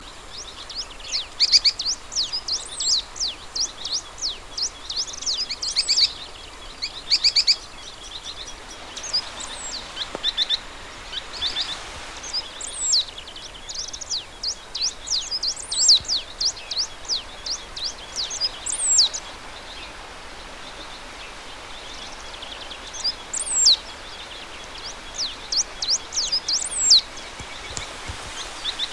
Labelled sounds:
Black-and-rufous Warbling Finch (Poospiza nigrorufa)
- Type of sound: song
- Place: Aparados da Serra, Rio Grande do Sul, Brazil
- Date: 2005-08-06 09:00
- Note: ID certainty 100%. (Archiv. tape 381 side B track 4 seq. B)